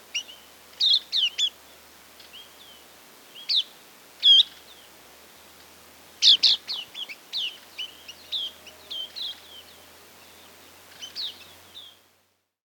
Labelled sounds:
Cape White-eye (Zosterops virens)